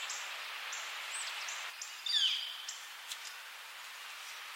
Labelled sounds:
Northern Flicker (Colaptes auratus)
- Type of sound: call
- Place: HOME/BACKYARD - 43 Wildwood Ave, Greenfield, MA, United States
- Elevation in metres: 500
- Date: 2011-04-11